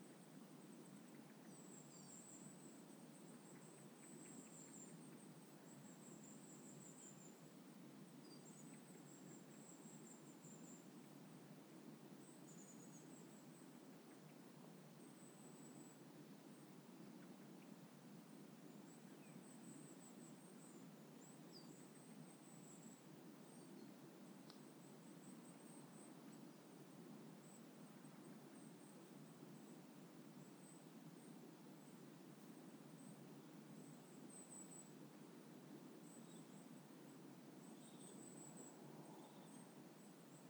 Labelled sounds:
Goldcrest (Regulus regulus)
- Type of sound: call